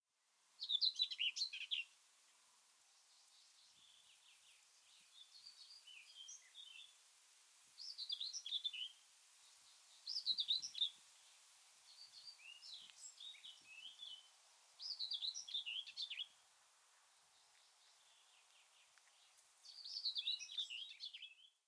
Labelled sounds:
Common Whitethroat (Curruca communis)
- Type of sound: song
- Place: Vuosaari, Helsinki, Uusimaa, Finland
- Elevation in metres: 50
- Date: 2019-06-03 12:55
- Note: A duet with Blackcap. High-pass filter, amplified